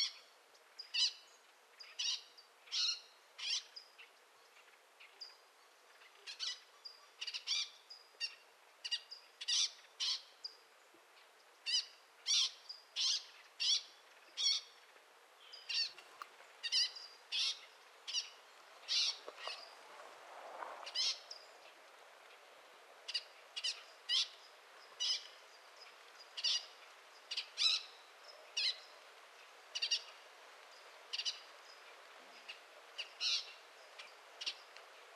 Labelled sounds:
Hooded Oriole (Icterus cucullatus)
- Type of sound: call